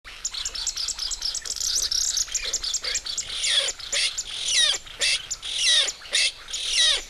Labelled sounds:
Ancient Murrelet (Synthliboramphus antiquus)
- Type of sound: ANMU chirrup, CAAU kut-reah, song
- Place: Skeena-Queen Charlotte E, Skeena-Queen Charlotte, British Columbia, Canada
- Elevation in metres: 30
- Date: 2011-05-18 01:20
- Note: SM2; unmodified Also Cassin's Auklet kut-reeah call